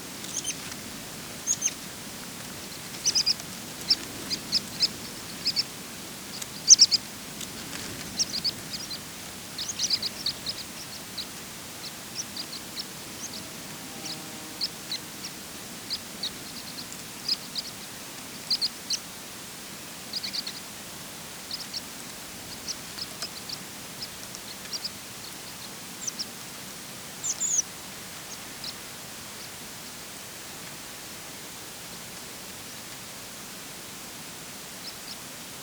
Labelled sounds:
Meadow Pipit (Anthus pratensis)
- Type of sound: call, flight call
- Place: Eastern Region, Iceland
- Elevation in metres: 440
- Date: 2018-08-02 09:00